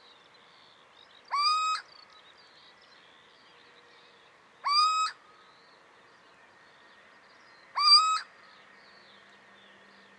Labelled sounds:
Little Owl (Athene noctua)